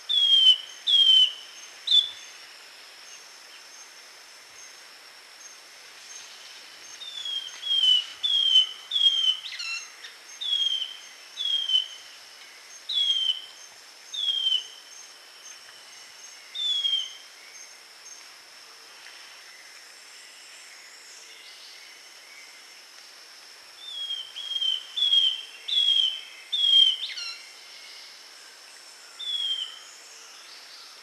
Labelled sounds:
Alagoas Antwren (Myrmotherula snowi)